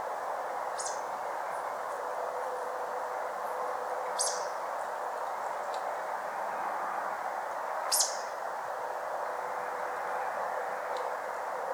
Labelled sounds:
Eurasian Woodcock (Scolopax rusticola)